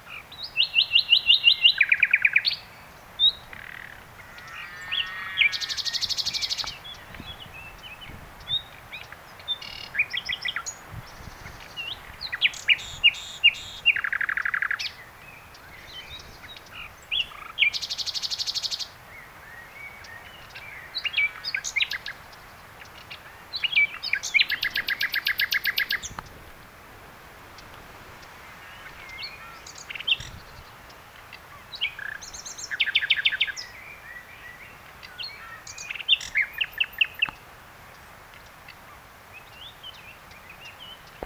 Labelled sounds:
Common Nightingale (Luscinia megarhynchos)